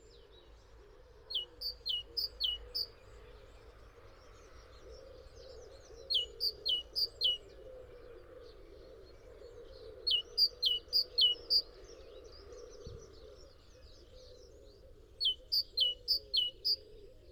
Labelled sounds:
Great Tit (Parus major)
- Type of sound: song